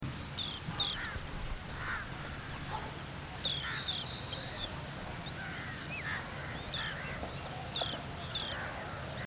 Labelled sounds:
Asian Green Bee-eater (Merops orientalis)
- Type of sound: call
- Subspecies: orientalis
- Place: Baga Fields, Goa, India
- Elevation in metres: 3
- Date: 2010-01-06